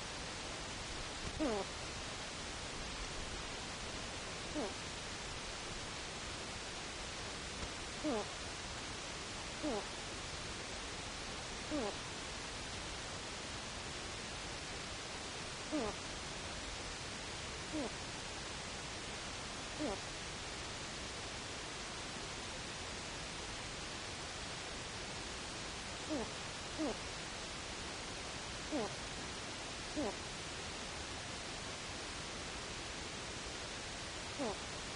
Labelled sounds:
Spruce Grouse (Canachites canadensis)